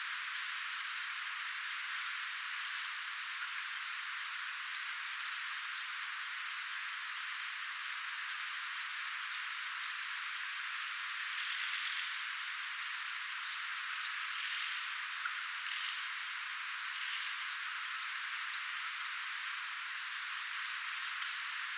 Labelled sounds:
Eurasian Woodcock (Scolopax rusticola)
- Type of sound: call
- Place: Baikal Ringing Station, Tankhoy, Irkutsk, Russian Federation
- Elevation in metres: 440
- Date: 2018-05-19 17:35
- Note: Volume increase and high pass using Audacity. Background also shutter from camera. Seems to be an Eurasian woodcock